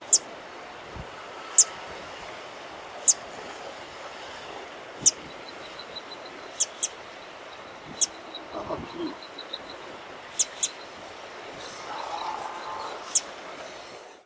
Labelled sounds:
Pacific Wren (Troglodytes pacificus)
- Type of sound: call
- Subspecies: alascensis
- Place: St. Paul Island, Alaska, United States
- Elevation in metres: 8
- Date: 2012-06-10 7:37
- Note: Spontaneous (no playback). Some intervals adjusted